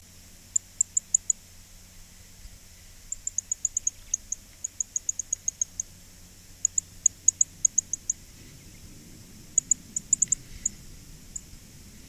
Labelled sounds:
Sagebrush Sparrow (Artemisiospiza nevadensis)
- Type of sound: call
- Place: Tacna area, AZ, United States
- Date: 2007-02-15 09:40
- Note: ID certainty 90%. Either this taxon or Artemisiospiza belli, which may reach this far in winter. (Archiv. tape 500 side A track 121 seq. A)